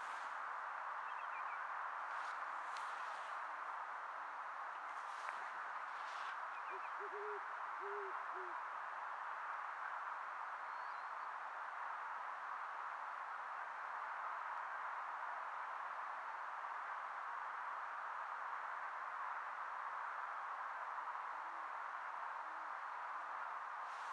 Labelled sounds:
Great Horned Owl (Bubo virginianus)
- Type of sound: song